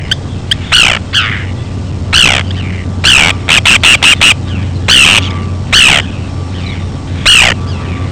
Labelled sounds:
Forster's Tern (Sterna forsteri)
- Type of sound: Contact, Agonistic and Advertisement Calls
- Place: South San Francisco Bay, United States
- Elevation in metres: 1
- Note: Recorded with automated sensor and omnidirectional microphone (ARU)